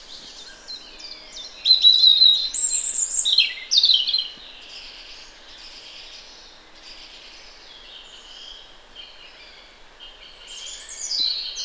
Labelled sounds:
European Robin (Erithacus rubecula)
- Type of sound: song
- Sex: male
- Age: adult
- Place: Galez, Hautes-Pyrénées, Occitanie, France
- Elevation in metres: 460
- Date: 2020-04-06 18:29